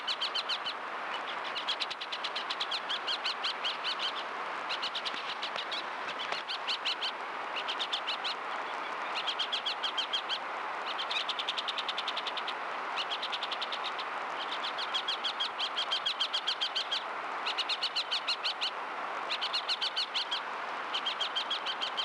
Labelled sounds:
Rufous-fronted Parakeet (Bolborhynchus ferrugineifrons)
- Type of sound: call